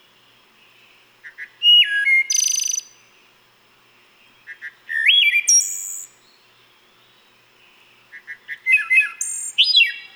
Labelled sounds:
Wood Thrush (Hylocichla mustelina)
- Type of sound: dawn song